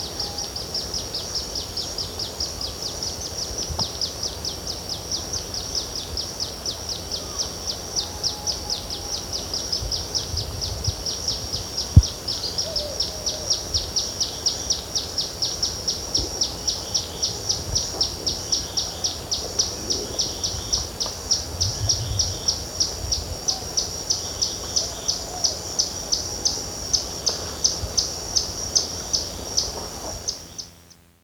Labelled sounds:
Yellow-browed Tody-Flycatcher (Todirostrum chrysocrotaphum)